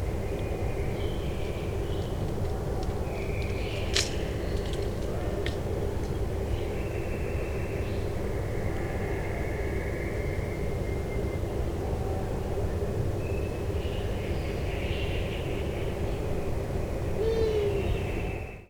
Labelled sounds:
Long-eared Owl (Asio otus)
- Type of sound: call